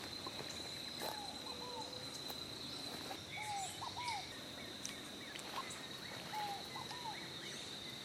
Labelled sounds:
Scaled Dove (Columbina squammata)
- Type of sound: song
- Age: adult
- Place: Caturaí-Goiás Rio dos peixes, Brazil
- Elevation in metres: 700
- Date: 2023-05-09 7:16
- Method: in the hand